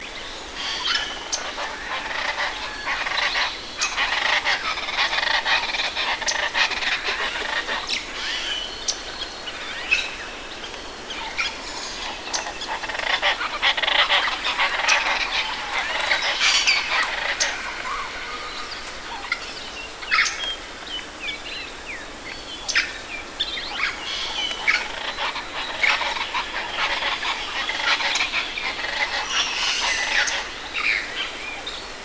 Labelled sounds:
West Mexican Chachalaca (Ortalis poliocephala)
- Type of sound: dawn chorus
- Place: Zipolite, Oaxaca, Mexico
- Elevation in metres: 0
- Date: 2001-03-15 06:30
- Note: ID certainty 100%. (Archiv. tape 122 side B track 51 seq. A)